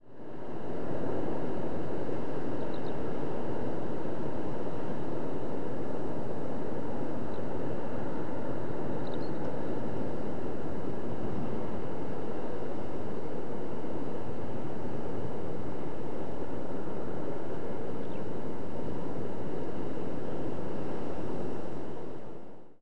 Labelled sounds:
Eurasian Skylark (Alauda arvensis)
- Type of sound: nocturnal flight call
- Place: Landsort, Nynäshamn Municipality, Stockholms län, Sweden
- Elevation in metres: 10
- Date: 2022-09-29 05:00